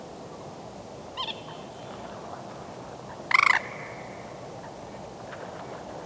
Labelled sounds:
Common Moorhen (Gallinula chloropus)
- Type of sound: Nocturnal call
- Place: Arrondissement de Montbard (near Époisses), Côte-d'Or, Bourgogne-Franche-Comté, France
- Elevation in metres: 240
- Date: 2023-03-25 00:20